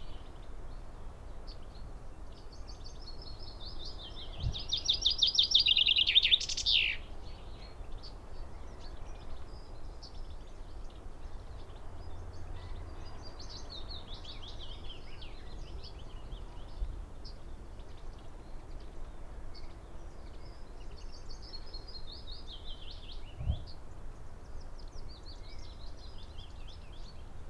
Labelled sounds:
Common Chaffinch (Fringilla coelebs)
- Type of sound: song